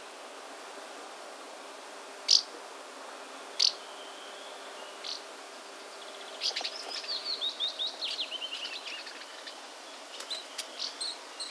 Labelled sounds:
Common House Martin (Delichon urbicum)